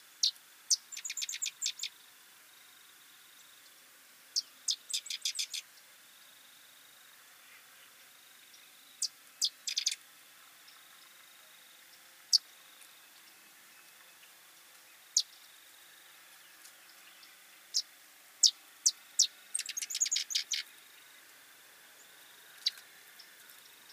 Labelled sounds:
Sedge Wren (Cistothorus stellaris)